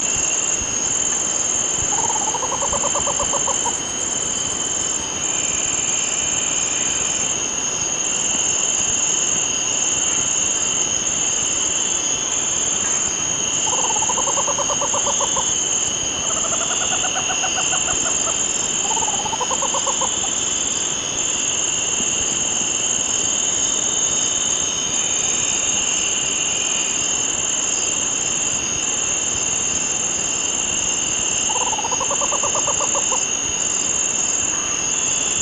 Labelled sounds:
Pacific Screech Owl (Megascops cooperi)
- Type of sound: song
- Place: Santa Rosa NP, Guanacaste, Costa Rica
- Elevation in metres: 0
- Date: 1991-12-25 22:00
- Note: ID certainty 100%. (Archiv. tape 21 side A track 17 seq. A)